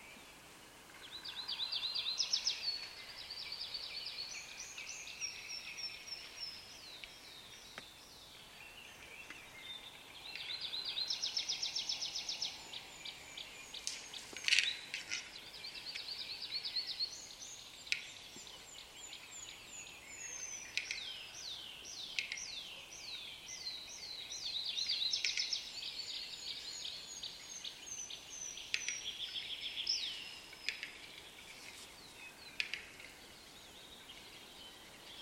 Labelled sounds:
Western Capercaillie (Tetrao urogallus)
- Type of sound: song